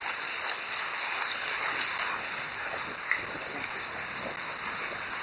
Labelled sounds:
Oriental Dwarf Kingfisher (Ceyx erithaca)
- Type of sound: call, flight call
- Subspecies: motleyi
- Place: Pantar Island, near Bagang, Indonesia
- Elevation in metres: 80
- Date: 2014-10-09 16:30